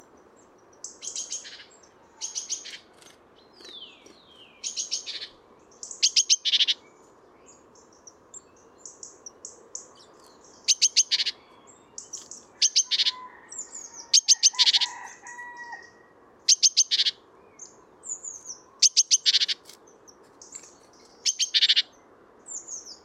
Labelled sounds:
Great Tit (Parus major)
- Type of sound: call
- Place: El Vallès Oriental (near Granollers), Barcelona, Catalunya, Spain
- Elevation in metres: 100
- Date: 2019-12-14 09:30